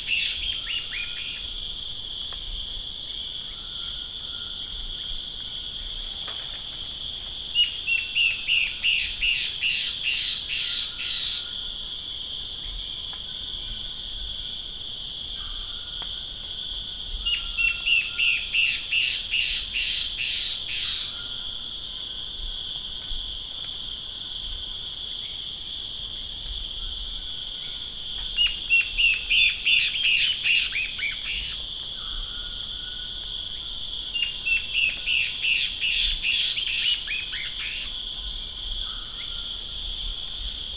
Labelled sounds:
Peruvian Warbling Antbird (Hypocnemis peruviana)
- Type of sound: song